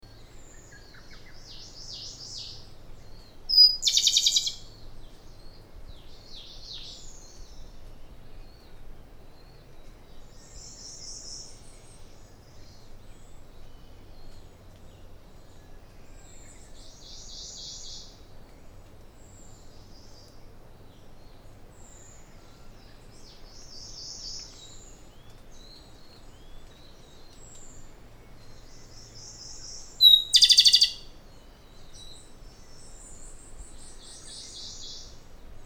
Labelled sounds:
Japanese Robin (Larvivora akahige)
- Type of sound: song
- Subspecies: tanensis
- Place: Miyake-jima, lakeside, Japan
- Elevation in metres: 10
- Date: 2012-06-18 10:50
- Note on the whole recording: Mature deciduous woodland, singing from mid canopy. Same bird as XC155755, XC155756